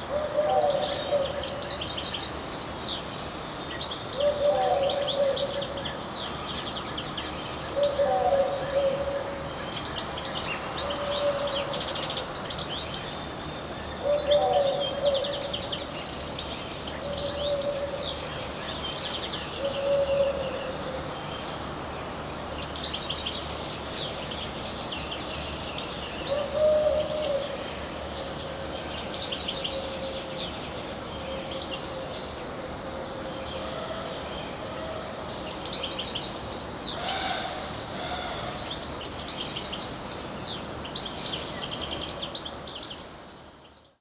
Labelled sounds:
Eurasian Collared Dove (Streptopelia decaocto)
- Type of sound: song